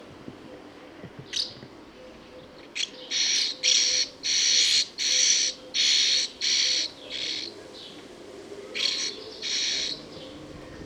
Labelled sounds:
Common House Martin (Delichon urbicum)
- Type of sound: begging call, call, calls from the nest
- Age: juvenile
- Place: Saint-Pons-de-Mauchiens, Hérault, Occitanie, France
- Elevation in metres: 90
- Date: 2017-07-02 09:00